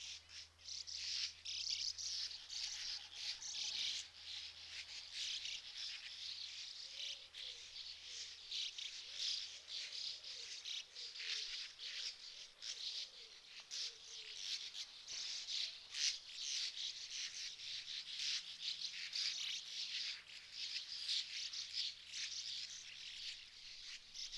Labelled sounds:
Sand Martin (Riparia riparia)
- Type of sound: call